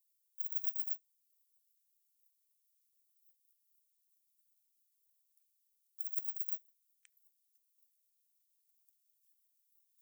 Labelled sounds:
French Mountain Bush-cricket (Antaxius sorrezensis)
- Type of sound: calling song